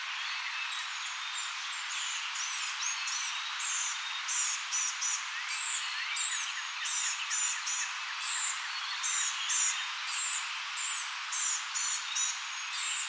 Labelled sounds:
Blue-grey Gnatcatcher (Polioptila caerulea)
- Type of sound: song
- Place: Norman, Cleveland County, Oklahoma, United States
- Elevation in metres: 340
- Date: 2020-05-02 06:30